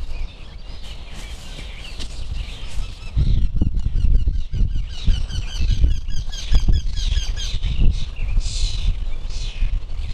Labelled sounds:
Eurasian Wryneck (Jynx torquilla)
- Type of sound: song